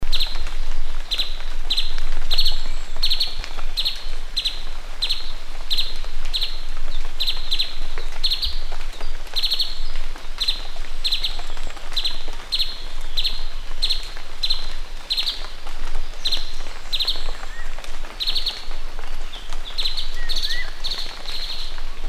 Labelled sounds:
Streaked Spiderhunter (Arachnothera magna)
- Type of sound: call
- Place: Eaglenest Wildlife Sanctuary, Arunachal Pradesh, India
- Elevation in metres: 1700
- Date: 2011-04-21 07:30